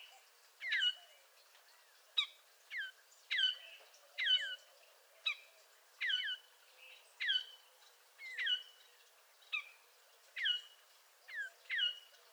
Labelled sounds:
Bullock's Oriole (Icterus bullockii)
- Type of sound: call